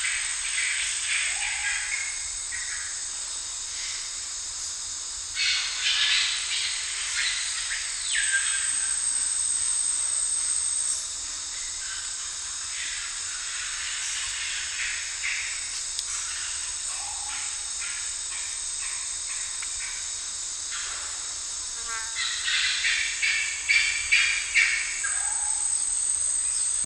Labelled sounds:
Grey-winged Trumpeter (Psophia crepitans)
- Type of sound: call